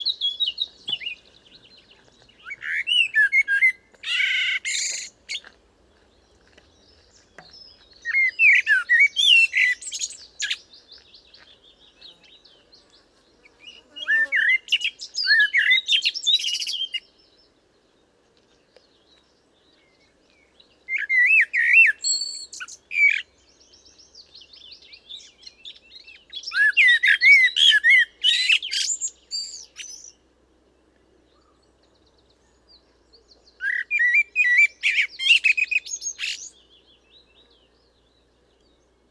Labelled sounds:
Common Blackbird (Turdus merula)
- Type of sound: song
- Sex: male
- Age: adult
- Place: RSPB Ham Wall, Somerset, England, United Kingdom
- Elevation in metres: 0
- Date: 2023-05-17 13:15